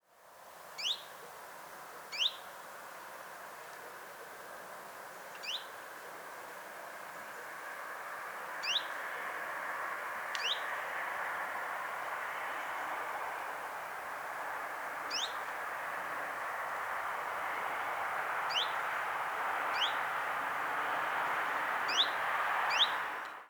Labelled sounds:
Common Chiffchaff (Phylloscopus collybita)
- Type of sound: call
- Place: Labarthe-Bleys, Tarn, Occitanie, France
- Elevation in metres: 170
- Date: 2016-12-18 16:30